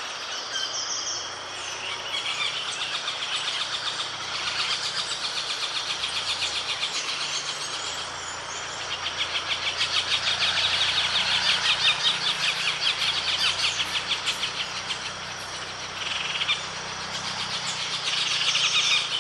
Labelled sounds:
Yellow-tufted Woodpecker (Melanerpes cruentatus)
- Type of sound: song